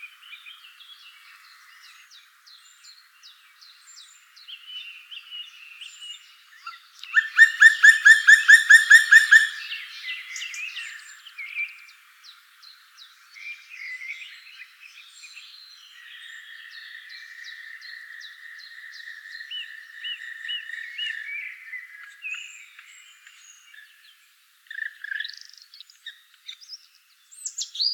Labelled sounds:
Black Woodpecker (Dryocopus martius)